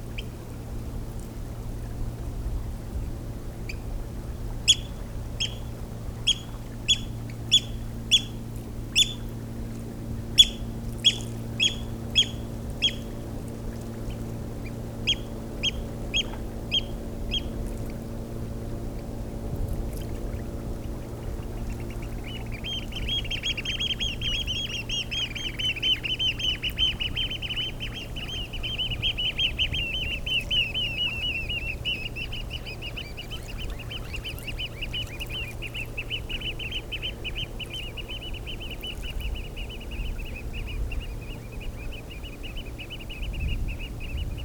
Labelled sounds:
Eurasian Oystercatcher (Haematopus ostralegus)
- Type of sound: call